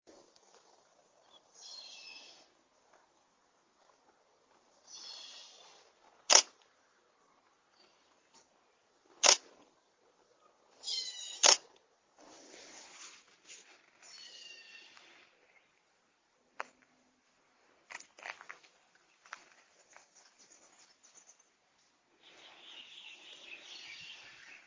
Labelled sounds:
Indian Grey Hornbill (Ocyceros birostris)
- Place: Ramanagaram, India
- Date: 2021-08-27 11:30